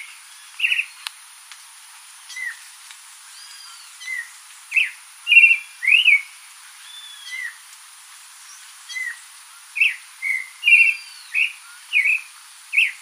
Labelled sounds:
Creamy-bellied Thrush (Turdus amaurochalinus)
- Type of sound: song